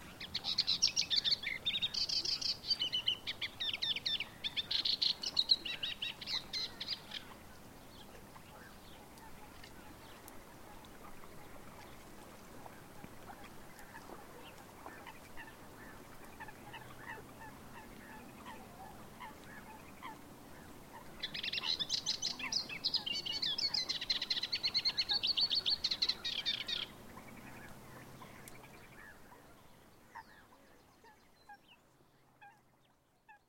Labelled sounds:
Moustached Warbler (Acrocephalus melanopogon)
- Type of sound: song